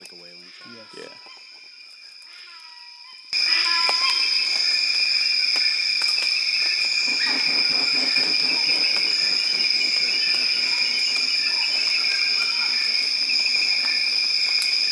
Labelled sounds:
Black-casqued Hornbill (Ceratogymna atrata)
- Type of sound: call
- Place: American University of Central Africa (AUCA), Equatorial Guinea
- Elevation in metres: 650
- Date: 2018-01-12 06:30